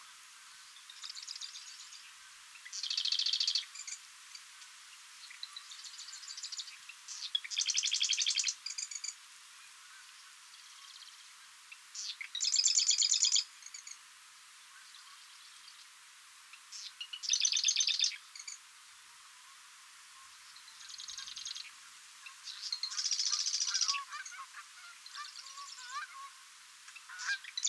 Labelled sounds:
Marsh Wren (Cistothorus palustris)
- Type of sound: song